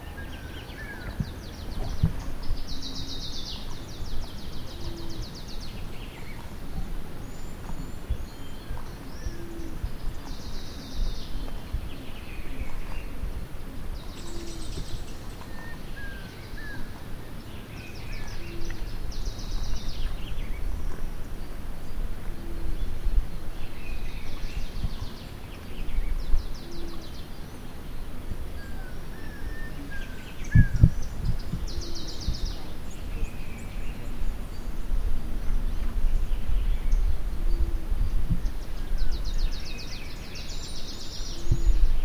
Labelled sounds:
Chestnut-crowned Antpitta (Grallaria ruficapilla)
- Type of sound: song